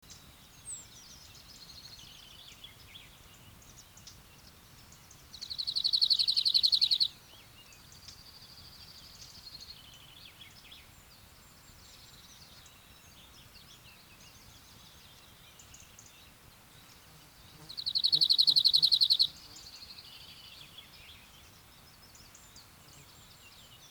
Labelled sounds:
Cirl Bunting (Emberiza cirlus)
- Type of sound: song
- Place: Cévennes National Park (near Vebron), Lozère, Languedoc-Roussillon, France
- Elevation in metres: 1100
- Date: 1992-07-14 10:00